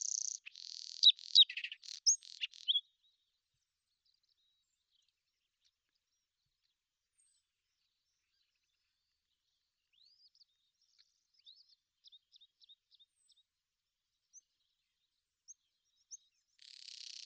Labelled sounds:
Bluethroat (Luscinia svecica)
- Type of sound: song